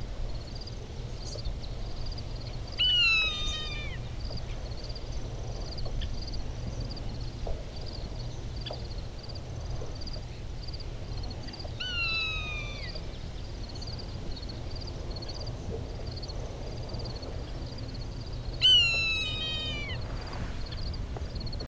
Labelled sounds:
Swainson's Hawk (Buteo swainsoni)
- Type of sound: call